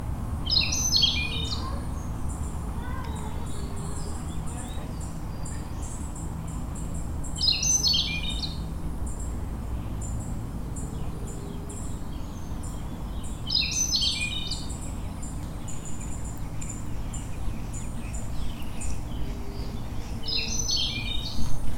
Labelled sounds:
Black-headed Nightingale-Thrush (Catharus mexicanus)
- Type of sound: song
- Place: Santuario Bosque de Niebla, Mexico
- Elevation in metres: 1400
- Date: 2019-04-18 10:00